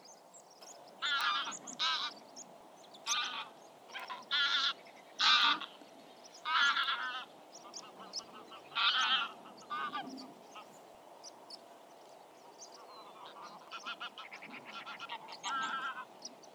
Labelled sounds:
Greylag Goose (Anser anser)
- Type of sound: flight call
- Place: Degernäs, Umeå, Västerbottens län, Sweden
- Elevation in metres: 10
- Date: 2018-09-06 08:00